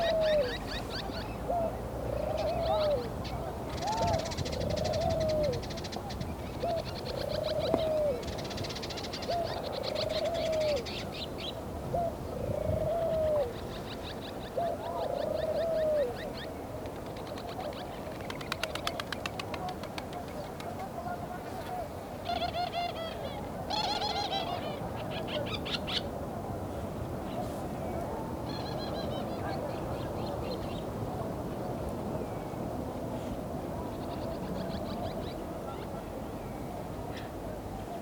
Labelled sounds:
Scissor-tailed Kite (Chelictinia riocourii)